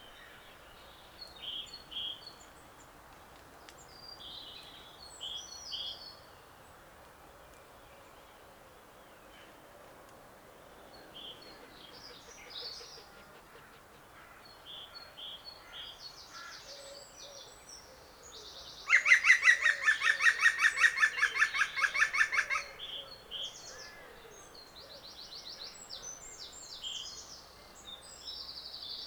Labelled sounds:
European Green Woodpecker (Picus viridis)
- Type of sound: song